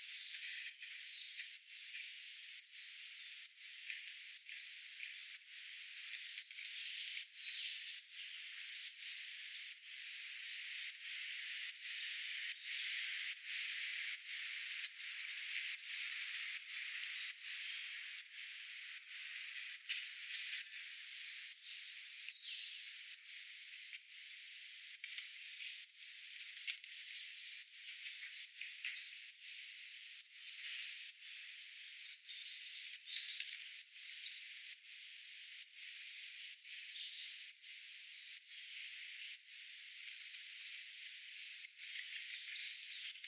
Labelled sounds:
Red Fody (Foudia madagascariensis)
- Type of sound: song